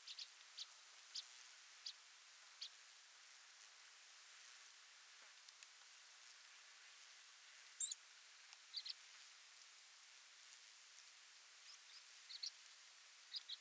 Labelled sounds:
European Rock Pipit (Anthus petrosus)